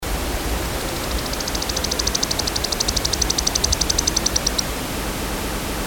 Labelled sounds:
Plain-mantled Tit-Spinetail (Leptasthenura aegithaloides)
- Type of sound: call
- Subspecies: berlepschi
- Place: Salta: Los Colorados (5), PN Cardones, Argentina
- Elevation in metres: 2800
- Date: 2019-11-17 08:20
- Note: Nacho Areta id